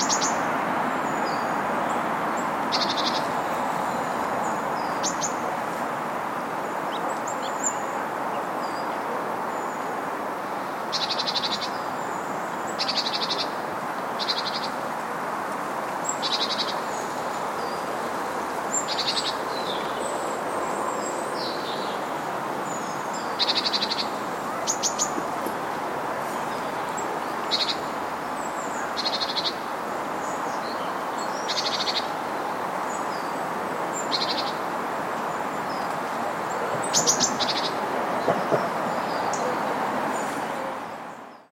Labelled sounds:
Great Tit (Parus major)